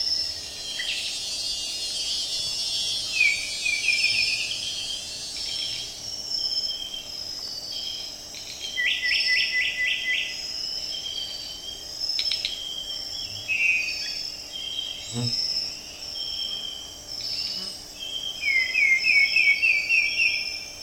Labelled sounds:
Lawrence's Thrush (Turdus lawrencii)